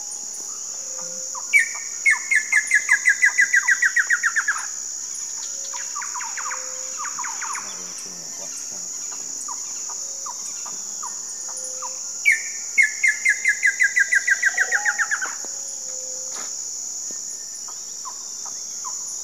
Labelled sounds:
White-lined Antbird (Myrmoborus lophotes)
- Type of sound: song
- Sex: female, male
- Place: Ramal do Noca, Rio Branco, Acre, Brazil
- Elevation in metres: 200
- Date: 2018-07-31 08:00